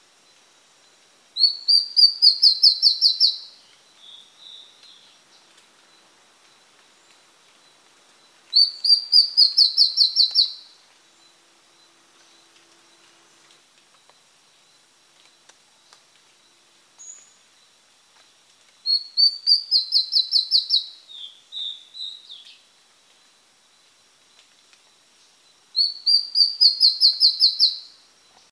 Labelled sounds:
Dull-mantled Antbird (Sipia laemosticta)
- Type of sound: song